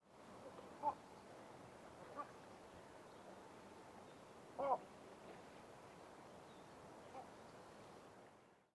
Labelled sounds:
Great Cormorant (Phalacrocorax carbo)
- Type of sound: call
- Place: Alvega e Concavada (near Concavada), Abrantes, Santarém, Portugal
- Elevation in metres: 20
- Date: 2021-12-03 11:00
- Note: Birds calling while fishing in group